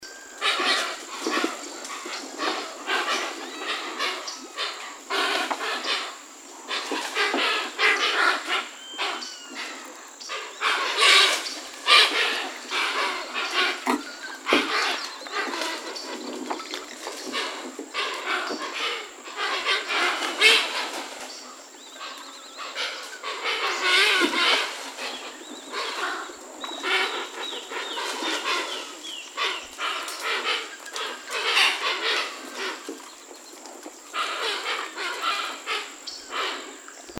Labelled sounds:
Hoatzin (Opisthocomus hoazin)
- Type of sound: call
- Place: Hato Pinero, Cojedes, Venezuela
- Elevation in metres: 70
- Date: 2008-01-27 08:00
- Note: Calls of several along bank of creek